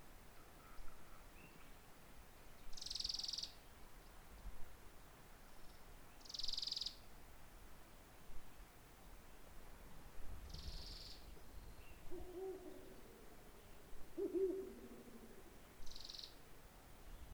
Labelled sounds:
Lesser Horned Owl (Bubo magellanicus)
- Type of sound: song